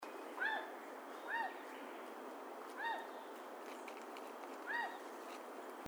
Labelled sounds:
Band-tailed Guan (Penelope argyrotis)
- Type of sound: call
- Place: San Isidro quarry, Barinas, Venezuela
- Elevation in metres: 1500
- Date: 2008-01-21 07:30
- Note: Unseen from trees downslope, possibly two individuals. Flew after vocalizing